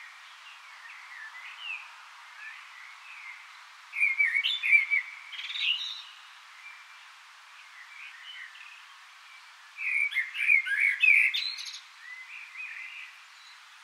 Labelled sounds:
Common Blackbird (Turdus merula)
- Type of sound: song